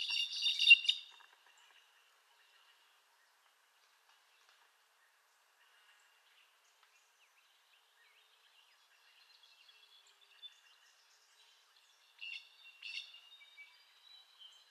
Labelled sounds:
Brown-backed Solitaire (Myadestes occidentalis)
- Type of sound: song